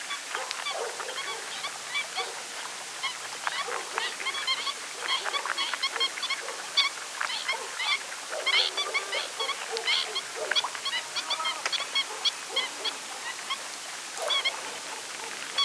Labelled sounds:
Black-winged Stilt (Himantopus himantopus)
- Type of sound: flight call, nocturnal flight call
- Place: Saint-Joachim, Loire-Atlantique, Pays de la Loire, France
- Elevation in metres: 0
- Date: 2019-06-09 00:30